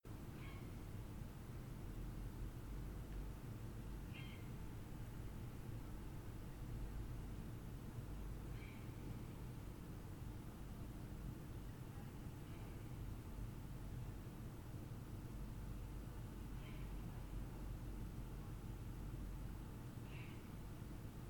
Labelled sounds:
Grey Heron (Ardea cinerea)
- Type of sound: nocturnal flight call
- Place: Oviedo, Asturias, Principado de Asturias, Spain
- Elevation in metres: 400
- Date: 2020-04-03 02:30